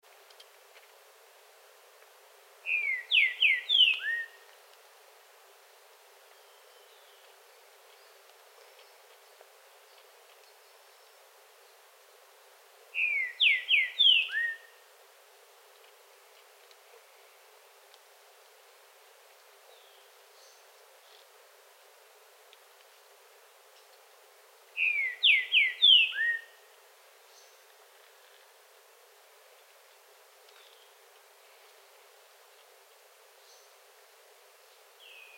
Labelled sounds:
Green-winged Saltator (Saltator similis)
- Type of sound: song
- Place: Estação Ecológica de Santa Lúcia, Santa Teresa, Espírito Santo, Brazil
- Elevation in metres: 800
- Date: 2016-08-18 10:30
- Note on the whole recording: Perched in the canopy next to Trilha do Sagui